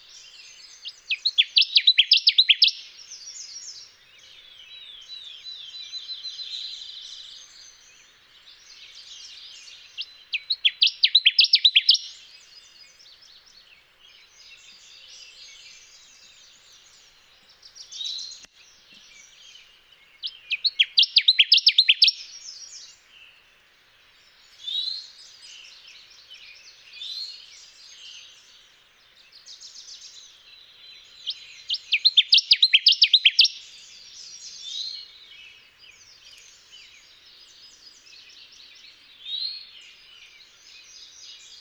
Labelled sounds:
Connecticut Warbler (Oporornis agilis)